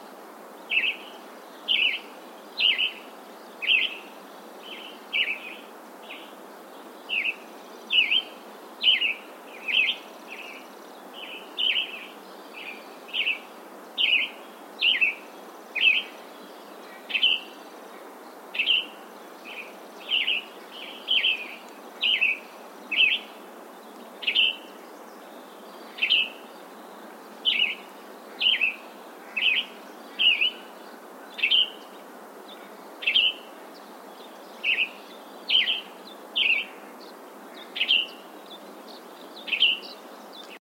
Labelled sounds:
Western Tanager (Piranga ludoviciana)
- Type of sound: dawn song